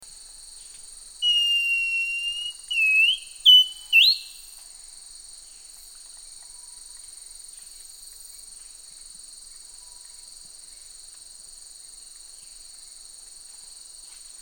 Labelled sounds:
Brown-winged Schiffornis (Schiffornis turdina)
- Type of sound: song
- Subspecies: amazonum
- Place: Explorer's Inn, Tambopata, Peru
- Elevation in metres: 150
- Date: 2011-04-10 15:30